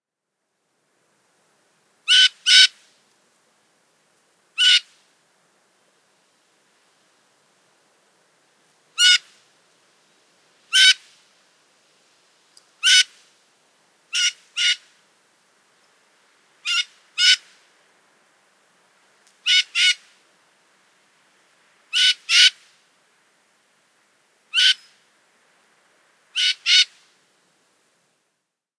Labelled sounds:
Singing Honeyeater (Gavicalis virescens)
- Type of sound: call
- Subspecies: virescens
- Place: Sewage treatment plant, Rottnest Island, Australia
- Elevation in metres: 0
- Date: 2017-08-04 08:00